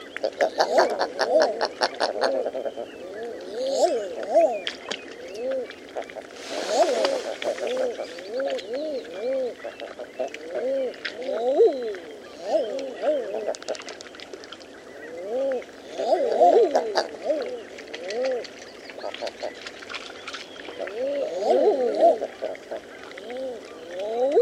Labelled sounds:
Common Eider (Somateria mollissima)
- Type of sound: song
- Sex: female, male
- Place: Tromsø, Troms, Norway
- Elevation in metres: 20
- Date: 2013-06-04 10:30